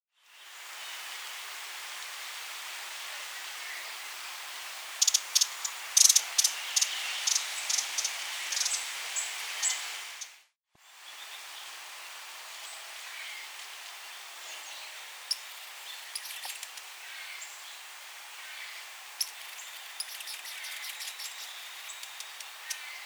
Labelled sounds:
Broad-billed Hummingbird (Cynanthus latirostris)
- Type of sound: flight call, song
- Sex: male
- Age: adult
- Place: 12 (near Baton Rouge), East Baton Rouge Parish, Louisiana, United States
- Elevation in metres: 5
- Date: 2020-12-27 10:30
- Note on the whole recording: A 1st calendar year bird that had mostly molted into adult male plumage and was at a feeder in suburban neighborhood for several weeks. Here, it gives loud call notes followed by quiet squeaky song while perched in a crepemyrtle above feeder